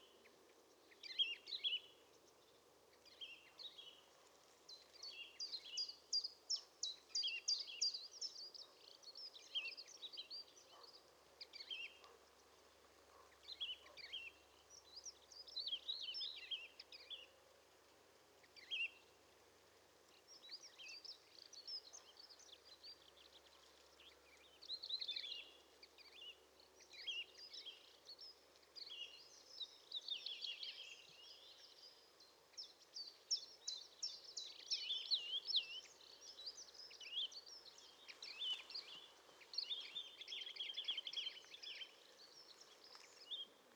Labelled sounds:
Woodlark (Lullula arborea)